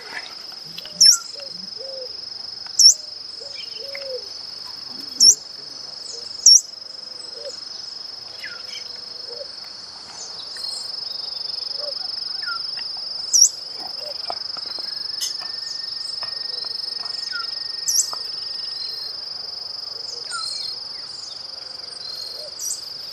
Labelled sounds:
Planalto Hermit (Phaethornis pretrei)
- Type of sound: song
- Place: Setor Samambaia, mata seca, perto da UFG-Agronomia, Goiânia-Goiás, Brazil
- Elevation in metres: 750
- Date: 2019-04-04 7:05